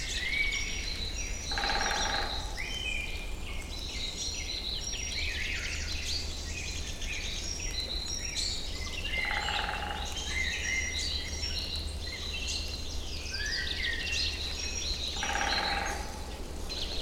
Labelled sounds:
Great Spotted Woodpecker (Dendrocopos major)